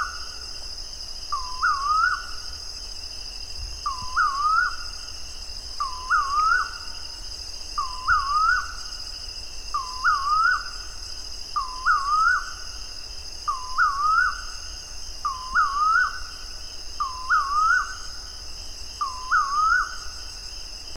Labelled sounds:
Silky-tailed Nightjar (Antrostomus sericocaudatus)
- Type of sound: song